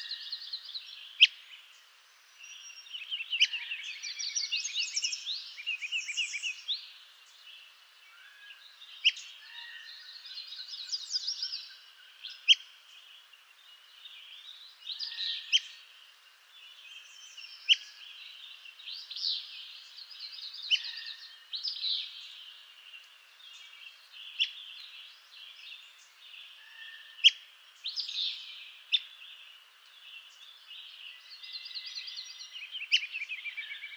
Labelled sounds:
Willow Flycatcher (Empidonax traillii)
- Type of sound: call